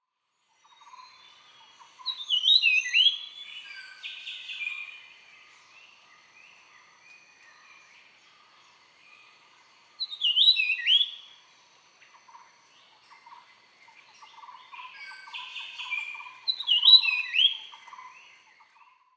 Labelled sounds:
Mountain Fulvetta (Alcippe peracensis)
- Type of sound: song
- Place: Fraser's Hill, Pahang, Malaysia
- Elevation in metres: 1200
- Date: 2014-03-05 08:00